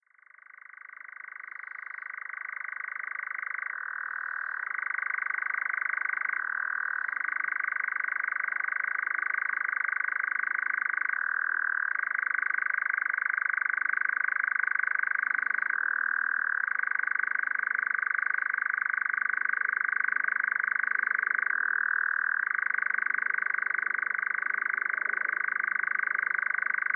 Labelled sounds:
European Nightjar (Caprimulgus europaeus)
- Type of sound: song
- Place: Rozendaal, Rozendaal, Gelderland, Netherlands
- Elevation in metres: 60
- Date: 2019-06-25 23:25